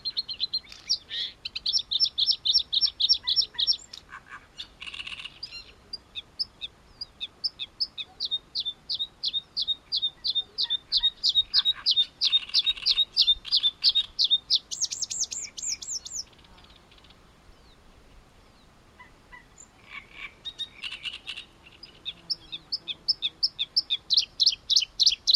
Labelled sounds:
Bluethroat (Luscinia svecica)
- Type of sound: song